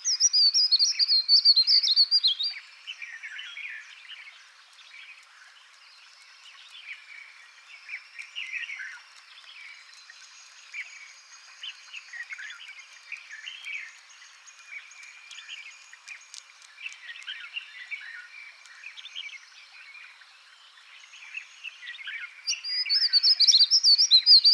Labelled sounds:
Verditer Flycatcher (Eumyias thalassinus)
- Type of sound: song